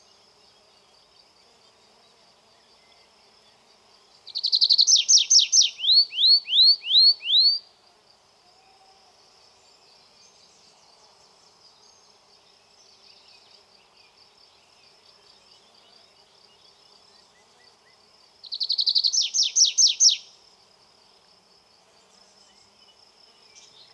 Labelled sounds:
Tree Pipit (Anthus trivialis)
- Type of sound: song